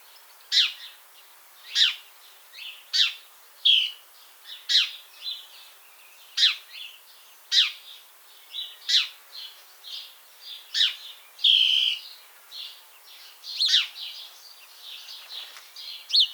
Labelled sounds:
House Sparrow (Passer domesticus)
- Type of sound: call